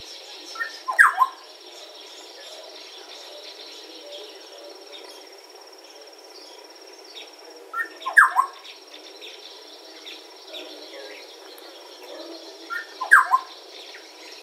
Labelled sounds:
Black-headed Oriole (Oriolus larvatus)
- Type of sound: song
- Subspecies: rolleti
- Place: Ngulia Safari Lodge, Tsavo West National Park, Taita-Taveta County, Kenya
- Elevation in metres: 950
- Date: 2022-11-19 11:58
- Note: Bird singing in tree in lodge grounds, about 3 metres high. Recording extracted from camera video. Noise below 300 kHz removed using Audacity